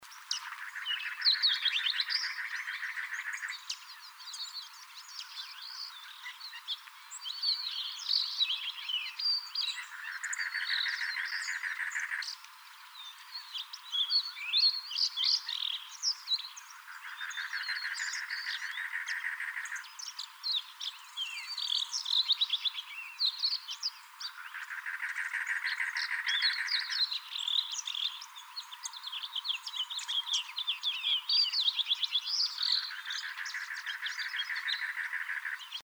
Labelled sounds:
Slate-colored Fox Sparrow (Passerella schistacea)
- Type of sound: call, song
- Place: Portal, Arizona, United States
- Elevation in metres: 1400
- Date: 2010-03-01 07:44